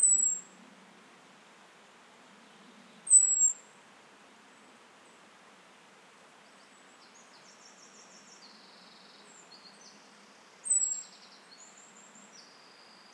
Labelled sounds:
European Robin (Erithacus rubecula)
- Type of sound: alarm call